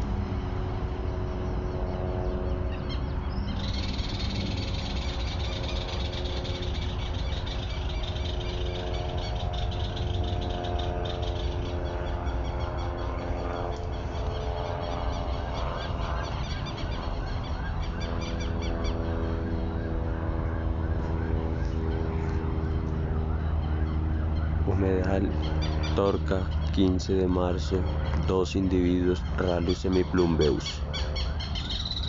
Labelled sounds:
Bogota Rail (Rallus semiplumbeus)